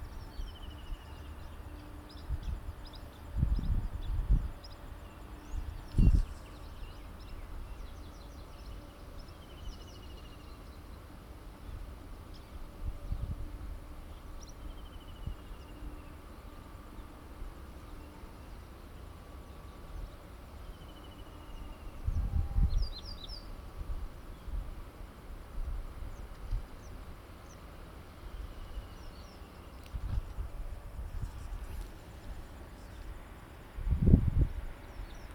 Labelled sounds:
Pied Kingfisher (Ceryle rudis)